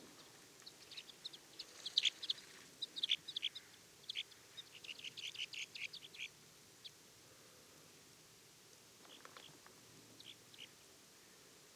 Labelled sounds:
Alpine Accentor (Prunella collaris)
- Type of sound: call, flight call, "linnet-like" call
- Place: Arrondissement de Carpentras (near Bédoin), Vaucluse, Provence-Alpes-Côte d'Azur, France
- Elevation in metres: 1800
- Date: 2021-11-20 09:00